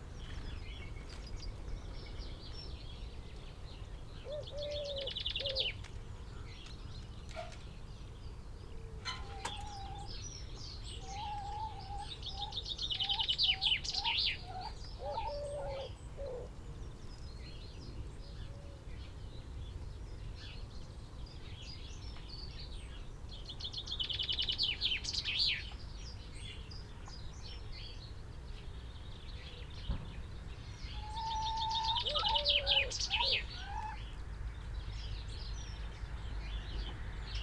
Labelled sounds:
Common Chaffinch (Fringilla coelebs)
- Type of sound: song